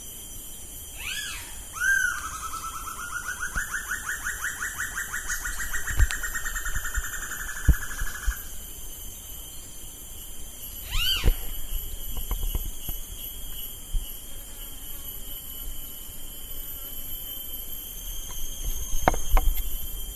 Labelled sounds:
Banded Broadbill (Eurylaimus javanicus)